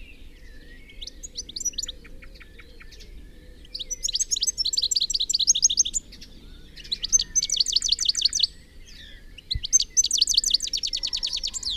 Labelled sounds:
Common Linnet (Linaria cannabina)